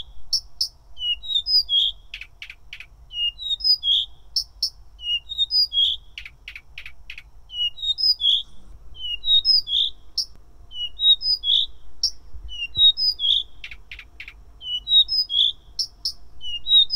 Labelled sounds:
Blyth's Reed Warbler (Acrocephalus dumetorum)